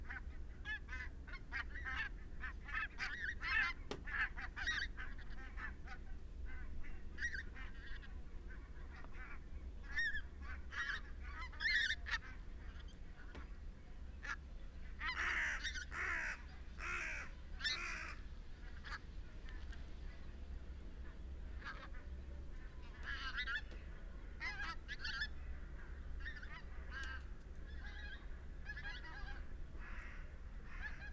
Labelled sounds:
Pink-footed Goose (Anser brachyrhynchus)
- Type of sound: call, flight call
- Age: adult
- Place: Caerlaverock WWT, Dumfriesshire, Scotland, United Kingdom
- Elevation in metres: 10
- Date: 2022-02-02 07:35
- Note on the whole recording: Pink-footed goose call ... dpa 4060s in parabolic to MixPre3 ... not edited... background noise